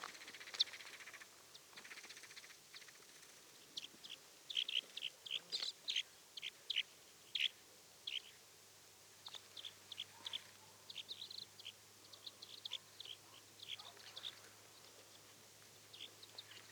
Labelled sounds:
Alpine Accentor (Prunella collaris)
- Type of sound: call, flight call
- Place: Arrondissement de Carpentras (near Bédoin), Vaucluse, Provence-Alpes-Côte d'Azur, France
- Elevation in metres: 1800
- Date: 2021-11-20 09:00